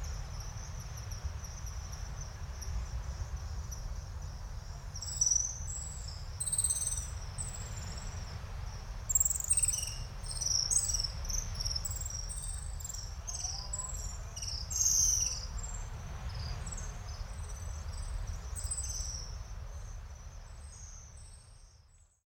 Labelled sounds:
Little Swift (Apus affinis)